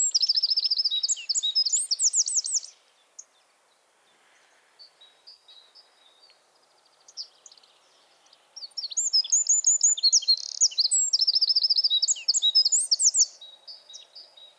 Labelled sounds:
Eurasian Wren (Troglodytes troglodytes)
- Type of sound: song